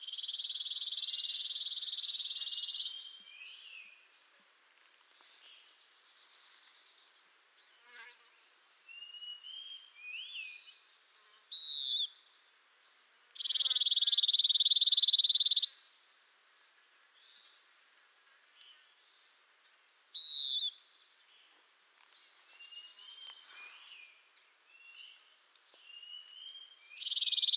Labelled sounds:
Chipping Sparrow (Spizella passerina)
- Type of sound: song